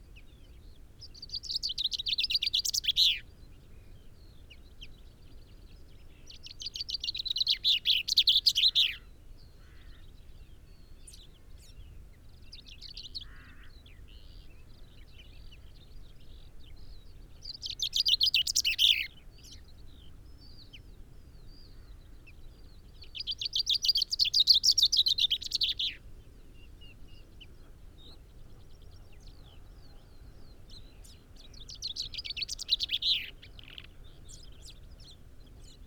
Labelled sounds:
Common Chaffinch (Fringilla coelebs)